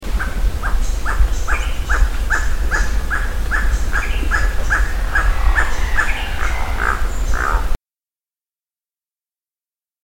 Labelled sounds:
Emerald Toucanet (Aulacorhynchus prasinus)
- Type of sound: song
- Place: Mexico, Chiapas El Triunfo
- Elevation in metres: 1900
- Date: 2012-02-28